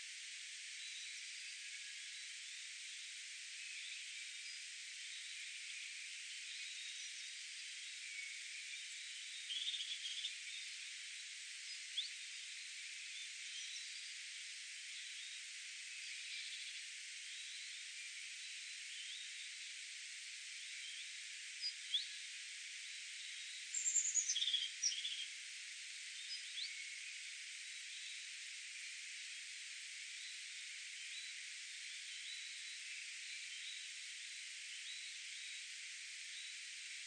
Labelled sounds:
European Crested Tit (Lophophanes cristatus)
- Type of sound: call